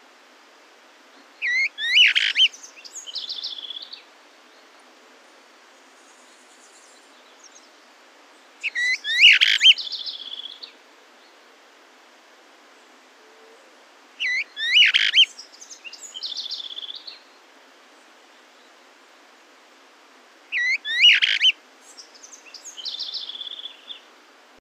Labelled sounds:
Highland Elaenia (Elaenia obscura)
- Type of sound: song